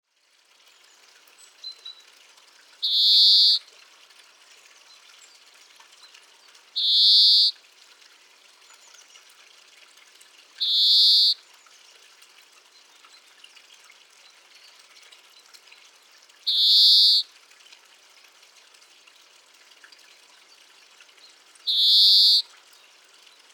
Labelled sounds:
European Greenfinch (Chloris chloris)
- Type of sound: song
- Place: Geel, Antwerpen, Vlaanderen, Belgium
- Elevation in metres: 20
- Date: 2022-03-15 08:30